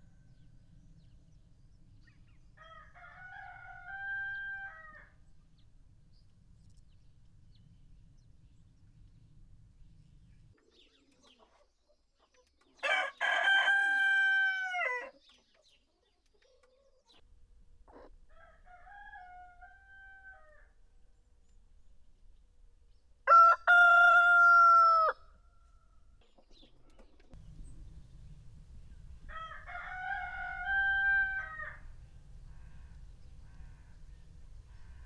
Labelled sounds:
Red Junglefowl (Gallus gallus)
- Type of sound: song